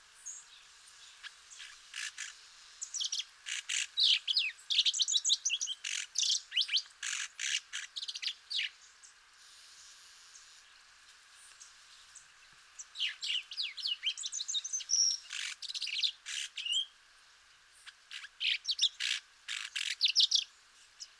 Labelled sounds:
Lark Sparrow (Chondestes grammacus)
- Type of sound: subsong